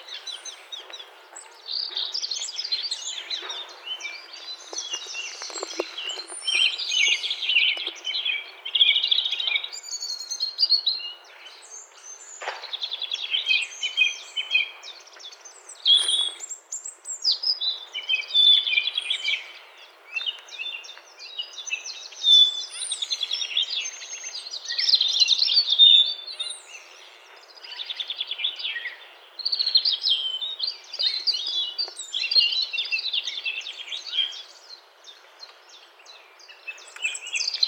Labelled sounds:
Song Thrush (Turdus philomelos)
- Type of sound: song